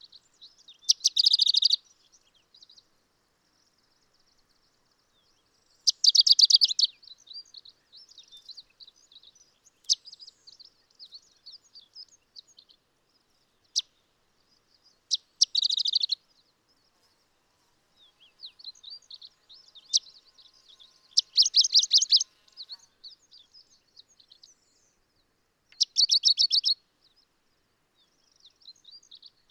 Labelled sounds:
Tickell's Leaf Warbler (Phylloscopus affinis)
- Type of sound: song